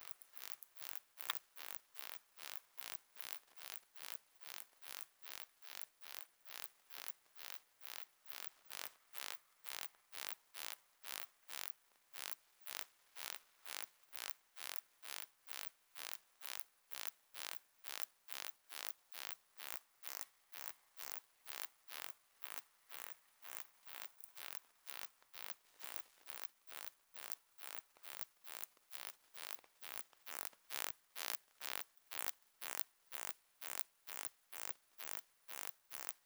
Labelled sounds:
Lost Bright Bush-cricket (Poecilimon amissus)
- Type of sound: calling song
- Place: Arrondissement d'Istres (near Vitrolles), Bouches-du-Rhone, Provence-Alpes-Côte d'Azur, France
- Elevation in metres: 110
- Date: 2023-06-02 22:30